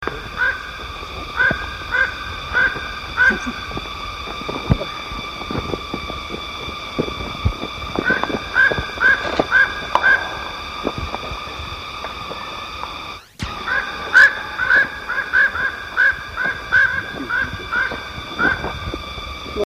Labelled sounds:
Bismarck Crow (Corvus insularis)
- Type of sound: call, flight call
- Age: adult
- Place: Walindi Dive Resort, Rilu, Talasea District, West New Britain Province, Papua New Guinea
- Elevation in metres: 10
- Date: 2002-04-05 16:00
- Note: Distinctive calls, quite different to Torresian Crow with which it was still lumped at this time